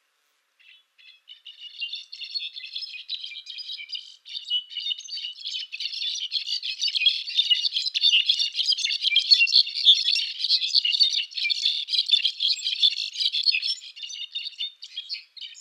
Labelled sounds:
Brown-backed Solitaire (Myadestes occidentalis)
- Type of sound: song